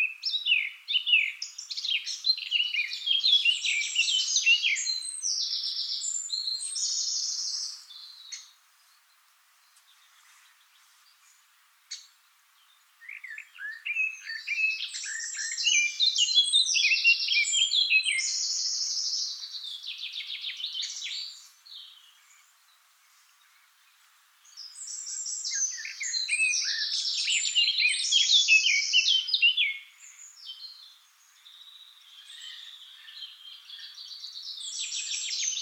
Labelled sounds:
Eurasian Blackcap (Sylvia atricapilla)